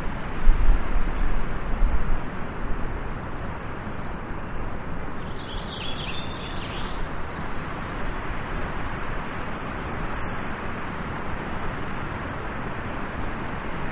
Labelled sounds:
Hermit Warbler (Setophaga occidentalis)
- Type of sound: song